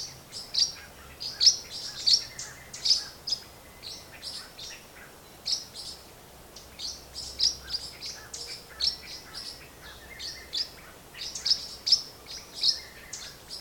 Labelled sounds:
Spectacled Parrotlet (Forpus conspicillatus)